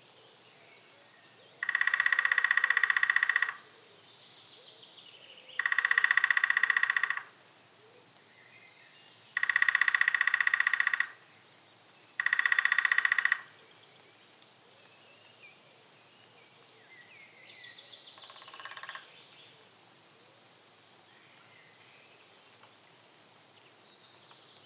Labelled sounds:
Lesser Spotted Woodpecker (Dryobates minor)
- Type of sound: drumming